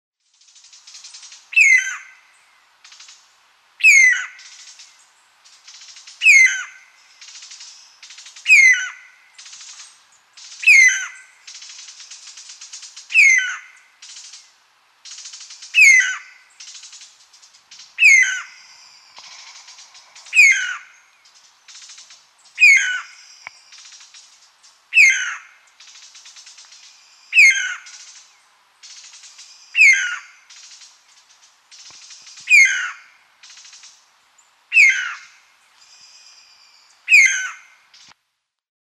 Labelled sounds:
Chestnut-crowned Antpitta (Grallaria ruficapilla)
- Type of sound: call
- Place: Colonia Tovar area, Aragua, Venezuela
- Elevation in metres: 1800
- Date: 1992-04-05
- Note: ID certainty 100%. (Archiv. tape 2 side A track 4 seq. B)